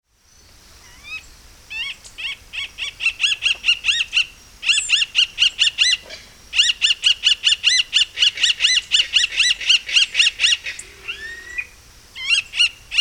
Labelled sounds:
Roadside Hawk (Rupornis magnirostris)
- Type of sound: call
- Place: Queimados, Rio de Janeiro, Brazil
- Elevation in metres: 60
- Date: 2020-08-23 10:14